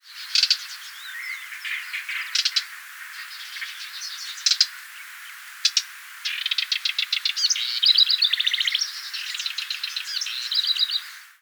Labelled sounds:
House Wren (Troglodytes aedon)
- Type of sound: begging call, call, song
- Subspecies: chilensis
- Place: El Rodado (San Gabriel), Cordillera, Región Metropolitana, Chile
- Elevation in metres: 1300
- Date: 2015-09-26 17:30